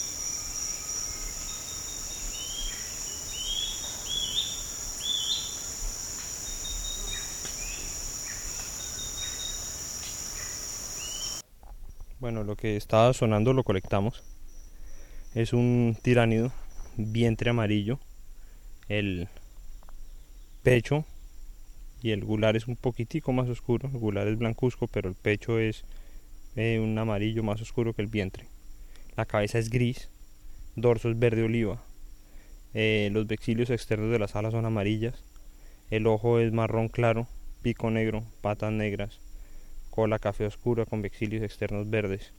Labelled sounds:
Grey-crowned Flatbill (Tolmomyias poliocephalus)